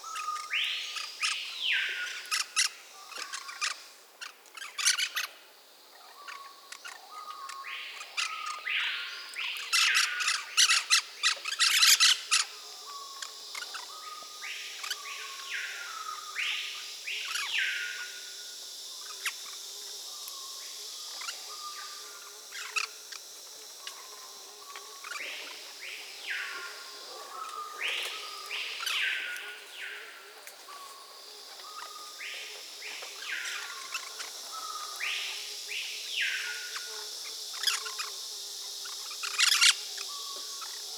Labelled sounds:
Rose-fronted Parakeet (Pyrrhura roseifrons)
- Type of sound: call, flight call
- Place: Atalaia do Norte, State of Amazonas, Brazil
- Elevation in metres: 80
- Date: 2019-01-12 10:30
- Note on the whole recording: group of 5 birds eating fruits, flying off at very end of cut